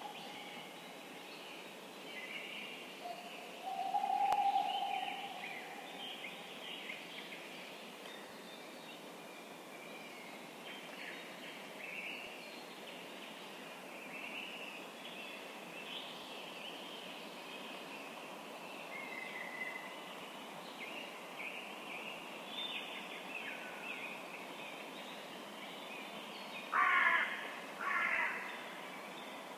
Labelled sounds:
Tawny Owl (Strix aluco)
- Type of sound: song